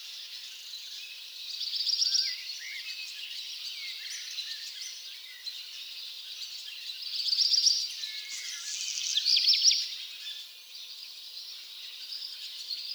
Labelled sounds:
Black Redstart (Phoenicurus ochruros)
- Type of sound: song
- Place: Hofstetten near Landsberg, Upper Bavaria, Bavaria, Germany
- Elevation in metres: 650
- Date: 2023-06-21 04:58